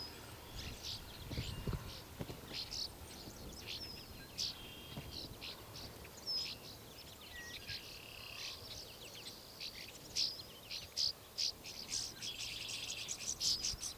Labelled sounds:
Northern Rough-winged Swallow (Stelgidopteryx serripennis)
- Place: Rosemount, Dakota County, Minnesota, United States
- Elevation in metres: 260
- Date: 2022-07-03 07:30